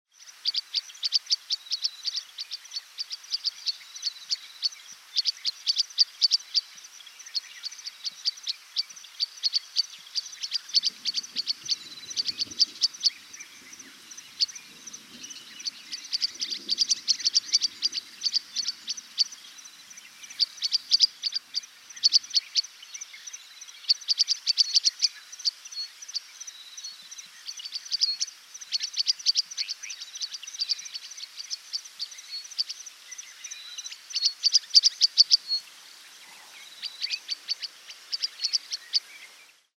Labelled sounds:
Stout Cisticola (Cisticola robustus)
- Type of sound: call
- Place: Mutinondo Wilderness area, Northern Province, Zambia
- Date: 2017-12-13 10:00